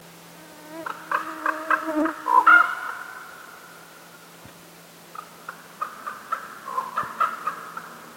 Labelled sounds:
Northern Raven (Corvus corax)
- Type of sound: call
- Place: Algonquin Highlands, Haliburton County, Ontario, Canada
- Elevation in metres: 380
- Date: 2015-06-26 09:30